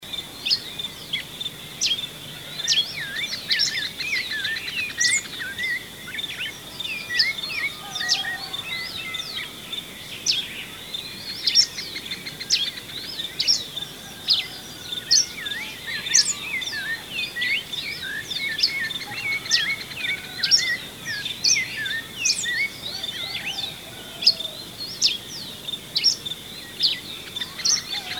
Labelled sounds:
Red Pileated Finch (Coryphospingus cucullatus)
- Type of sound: song
- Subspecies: fargoi
- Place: Salta: Vaqueros, 1400 m, Argentina
- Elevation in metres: 1400
- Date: 2019-01-06 06:09